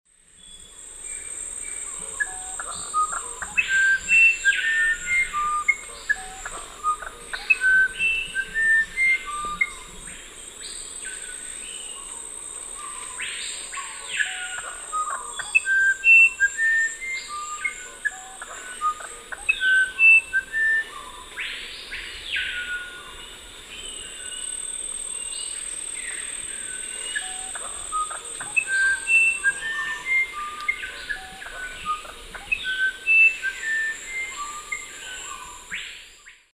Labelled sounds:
Musician Wren (Cyphorhinus arada)
- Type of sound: song
- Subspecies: salvini
- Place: Sucumbíos: 'Sacha Lodge', n bank Río Napo, Ecuador
- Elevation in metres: 220